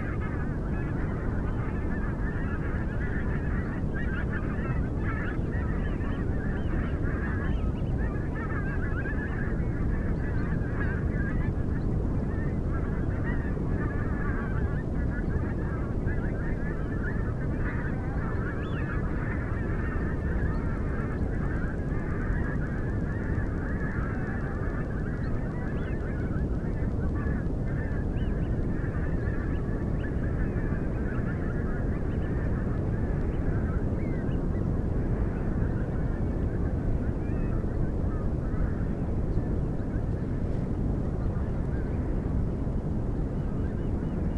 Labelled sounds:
Pink-footed Goose (Anser brachyrhynchus)